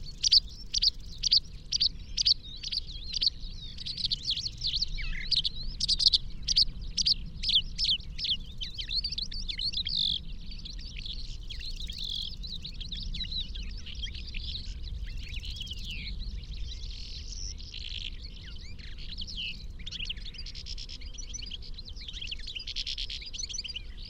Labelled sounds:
Calandra Lark (Melanocorypha calandra)